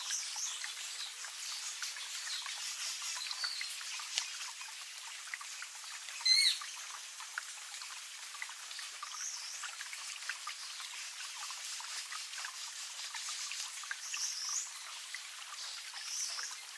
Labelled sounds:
Knysna Woodpecker (Campethera notata)
- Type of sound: call
- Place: Grahamstown, Western District, Eastern Cape, South Africa
- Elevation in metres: 600
- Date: 2016-05-24 08:30